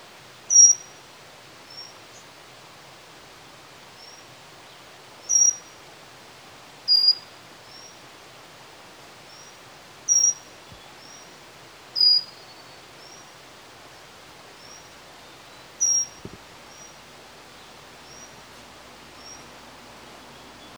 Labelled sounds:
Pygmy Cupwing (Pnoepyga pusilla)